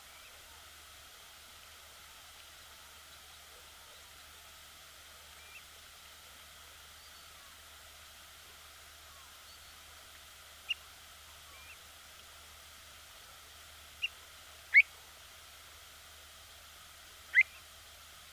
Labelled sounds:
Pied Avocet (Recurvirostra avosetta)
- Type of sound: call